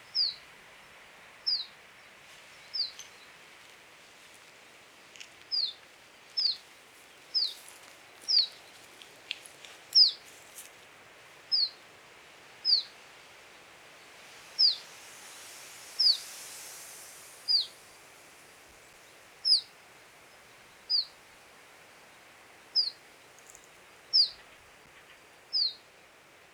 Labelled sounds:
Iberian Chiffchaff (Phylloscopus ibericus)
- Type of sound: call